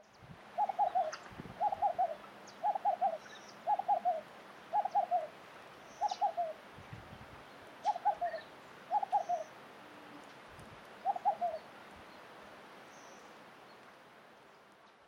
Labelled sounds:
Vinaceous Dove (Streptopelia vinacea)
- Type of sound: song
- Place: Guereo, Thiès, Senegal
- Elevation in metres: 1
- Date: 2016-05-15 08:00